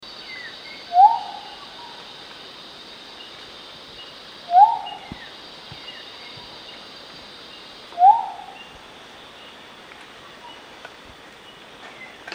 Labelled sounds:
Many-colored Bushshrike (Chlorophoneus multicolor)
- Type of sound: song
- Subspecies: multicolor
- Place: Atewa Forest, Ghana
- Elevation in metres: 800
- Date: 2016-04-16